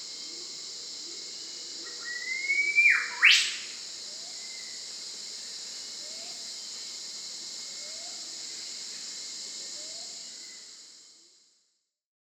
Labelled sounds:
Eastern Whipbird (Psophodes olivaceus)
- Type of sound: song